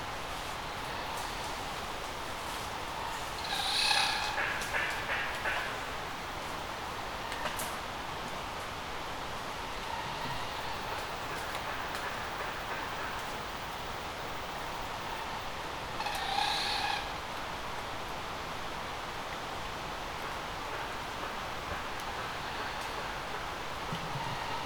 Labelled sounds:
African Broadbill (Smithornis capensis)